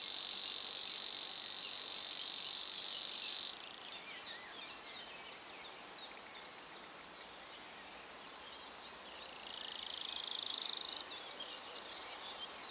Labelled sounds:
Savi's Warbler (Locustella luscinioides)